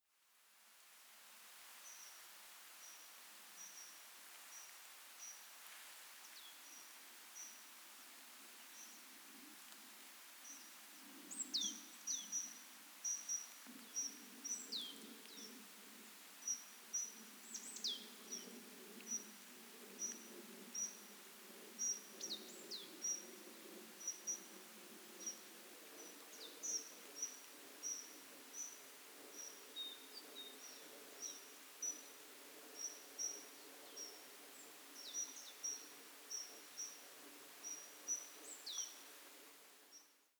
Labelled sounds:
Dunnock (Prunella modularis)
- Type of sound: alarm call
- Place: Naturpark Stromberg-Heuchelberg, Baden-Württemberg, Germany
- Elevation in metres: 320
- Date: 2016-12-28 14:15
- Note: Two Dunnocks calling. Dense brush surrounded by mixed forest